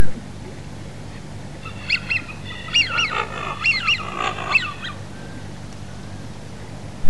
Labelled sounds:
Eurasian Wigeon (Mareca penelope)
- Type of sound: nocturnal flight call
- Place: Ireland (near Ballyvoge), Cork, County Cork, Ireland
- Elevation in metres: 50
- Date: 2021-09-21 03:00